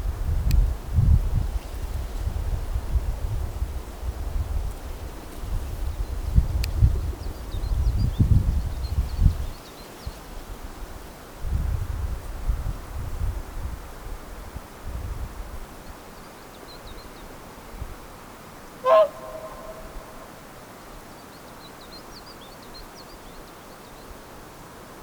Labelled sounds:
Whooper Swan (Cygnus cygnus)
- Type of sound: call